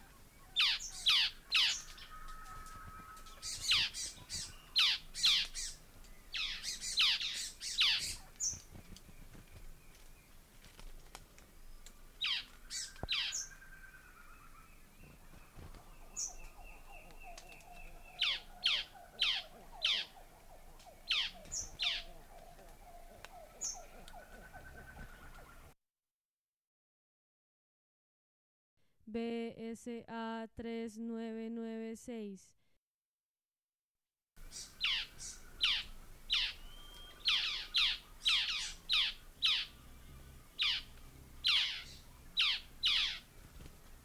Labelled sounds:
Cherrie's Antwren (Myrmotherula cherriei)